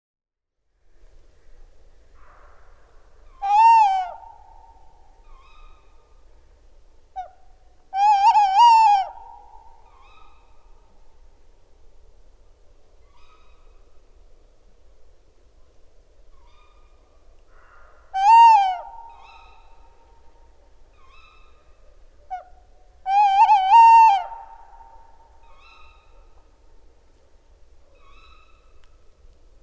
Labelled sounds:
Tawny Owl (Strix aluco)
- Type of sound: begging call, call, flight call, song
- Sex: female, male
- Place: Gmina Leoncin (near Stare Polesie), nowodworski, mazowieckie, Poland
- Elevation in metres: 70
- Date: 2018-03-30 20:00
- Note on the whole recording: background: road noise, chainsaw, fire siren, dogs